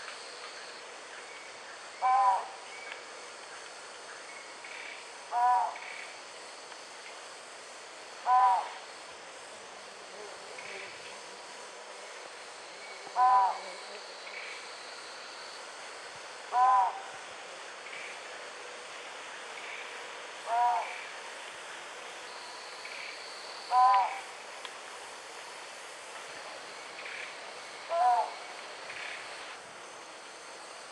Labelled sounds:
Broad-billed Motmot (Electron platyrhynchum)